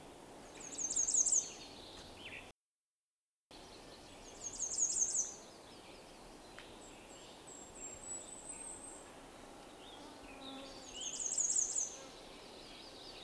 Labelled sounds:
American Redstart (Setophaga ruticilla)
- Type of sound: song
- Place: Forests for the World, Canada
- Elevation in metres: 800
- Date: 2022-06-05 08:30
- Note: Recorded by Sennheiser MKH 70 P48